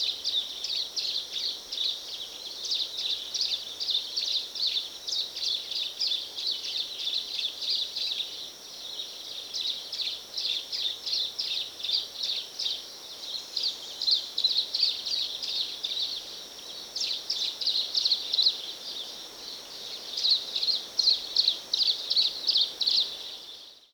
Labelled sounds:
Mauritius Grey White-eye (Zosterops mauritianus)
- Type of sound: call